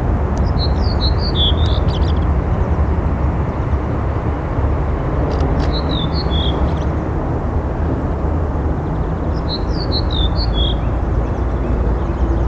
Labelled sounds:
Redwing (Turdus iliacus)
- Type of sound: song